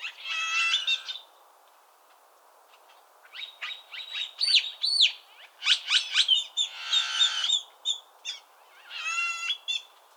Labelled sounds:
Great-tailed Grackle (Quiscalus mexicanus)